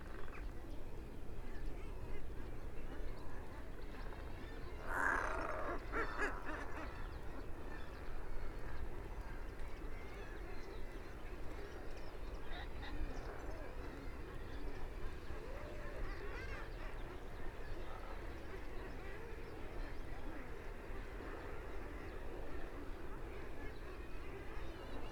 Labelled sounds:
Razorbill (Alca torda)
- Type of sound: call